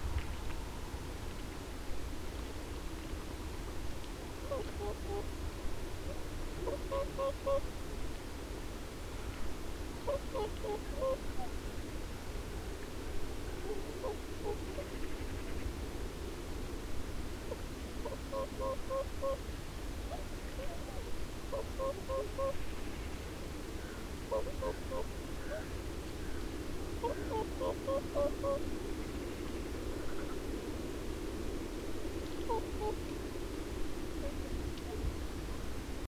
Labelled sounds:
Whooper Swan (Cygnus cygnus)
- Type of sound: call